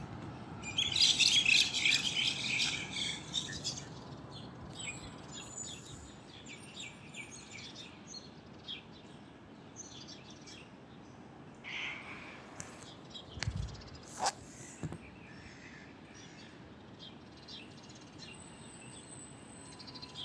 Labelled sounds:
Common Myna (Acridotheres tristis)
- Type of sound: song
- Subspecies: tristis
- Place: Batman Park, Melbourne, City of Melbourne, Victoria, Australia
- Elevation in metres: 0
- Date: 2022-12-26 06:01